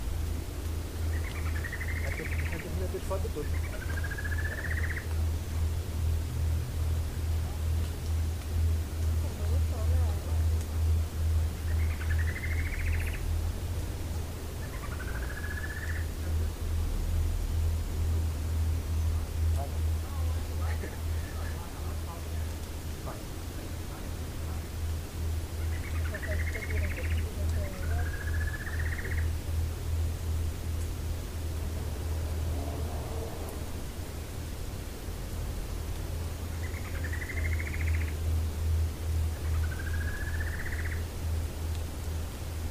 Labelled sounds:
Pectoral Antwren (Herpsilochmus pectoralis)
- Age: adult
- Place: Nísia Floresta, State of Rio Grande do Norte, Brazil
- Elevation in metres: 20
- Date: 2022-05-14 07:30